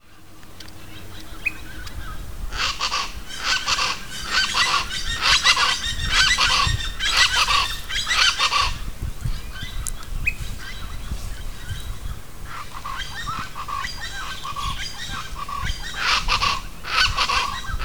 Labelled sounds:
Plain Chachalaca (Ortalis vetula)
- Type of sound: song
- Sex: female, male
- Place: Bacalar, Quintana Roo, Mexico
- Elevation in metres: 10
- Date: 2010-07-13 07:30